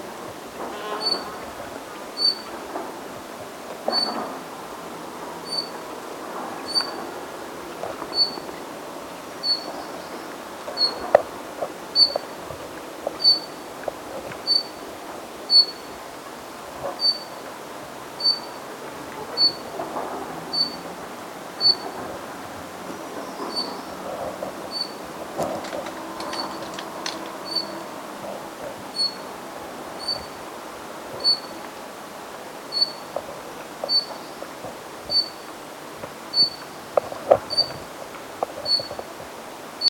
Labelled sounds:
White-tailed Robin (Myiomela leucura)
- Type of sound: call